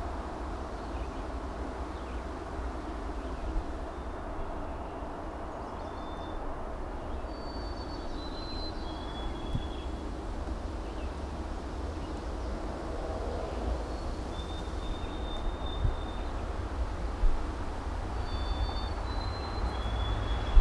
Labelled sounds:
White-throated Sparrow (Zonotrichia albicollis)
- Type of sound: song